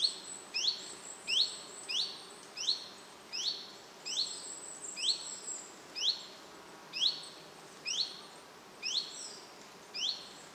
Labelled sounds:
Common Chiffchaff (Phylloscopus collybita)
- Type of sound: call